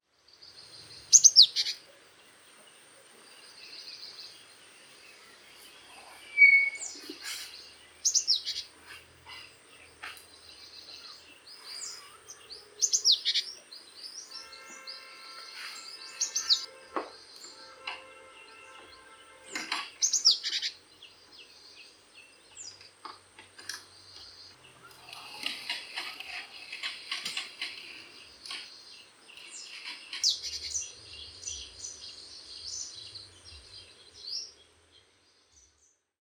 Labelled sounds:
Cinereous Tit (Parus cinereus)
- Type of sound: call
- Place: Alampetty, Chinnar WLS Idukki, Kerala, India
- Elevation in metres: 650
- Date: 2022-07-24 09:30